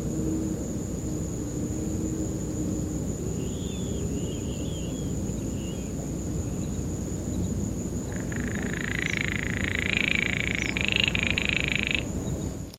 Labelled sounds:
Baillon's Crake (Zapornia pusilla)
- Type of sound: song